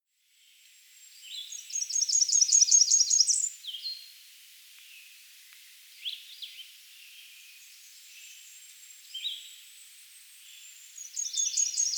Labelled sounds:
Blackburnian Warbler (Setophaga fusca)
- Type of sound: song
- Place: Locust Spring, Blue Grass, Highland County, Virginia, United States
- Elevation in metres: 1100
- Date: 2017-06-03 10:30
- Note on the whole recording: Field Number: VA2017 JRS 59; some wind distortion